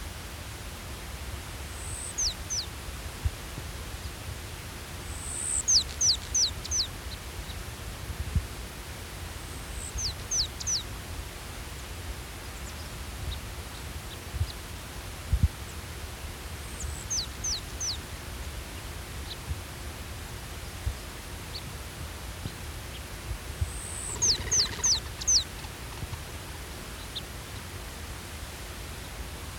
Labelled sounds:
Ash-breasted Sierra Finch (Geospizopsis plebejus)
- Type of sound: song